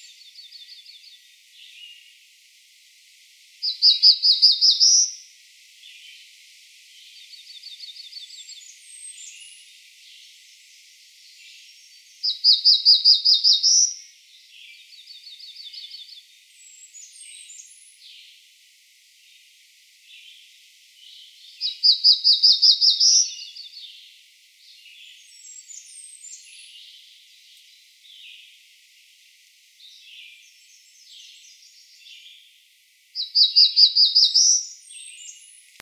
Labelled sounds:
Black-throated Blue Warbler (Setophaga caerulescens)
- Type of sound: song